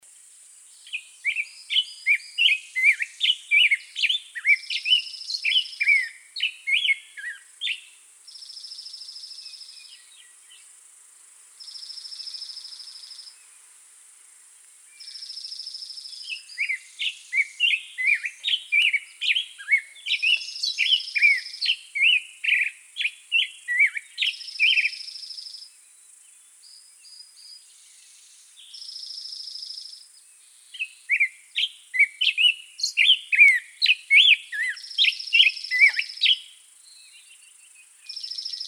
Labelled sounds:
Black-headed Grosbeak (Pheucticus melanocephalus)
- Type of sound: song
- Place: Carman Valley, Sierra County, California, United States
- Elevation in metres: 1500
- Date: 2000-06-14 09:09
- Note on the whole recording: In pines beside meadow - had been singing for about half an hour